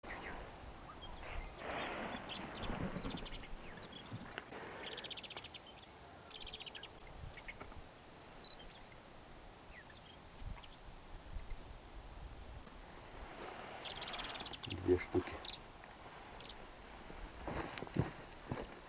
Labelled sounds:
Alpine Accentor (Prunella collaris)
- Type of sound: call, flight call
- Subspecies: montana
- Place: Lerik, Ardabil Province, Azerbaijan
- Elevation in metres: 2200
- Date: 2019-04-08 13:30